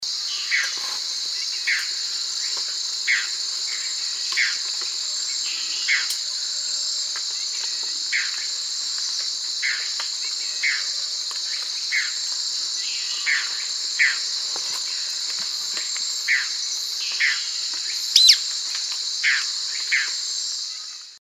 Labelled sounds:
Saturnine Antshrike (Thamnomanes saturninus)
- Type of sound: call
- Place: Rio Javarí, AM. Reserva Natural Palmarí, Brazil
- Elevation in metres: 830
- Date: 2003-09-19 07:20
- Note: Terra firme forest. Downslurred calls by a male and one sharp call, probably by a female. Male seen. Appeared to have no black on its throat